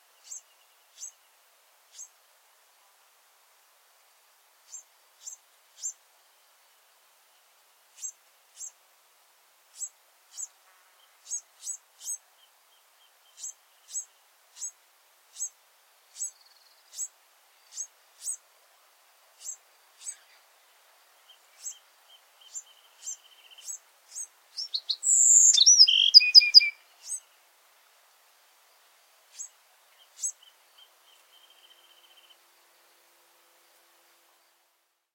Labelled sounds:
Bewick's Wren (Thryomanes bewickii)